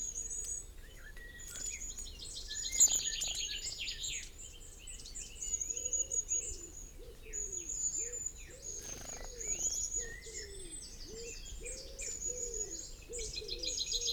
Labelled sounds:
Long-tailed Tit (Aegithalos caudatus)
- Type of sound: call